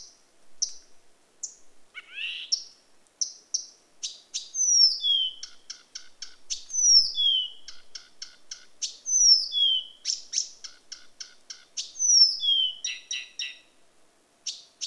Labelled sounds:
Blyth's Reed Warbler (Acrocephalus dumetorum)